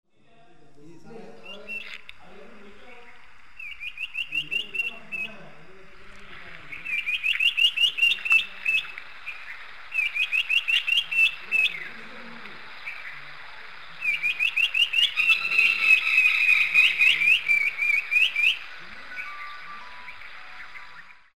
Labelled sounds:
Common Woodshrike (Tephrodornis pondicerianus)
- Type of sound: call
- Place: Aralam wildlife sanctuary, Kannur, India
- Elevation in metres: 200
- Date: 2009-03-15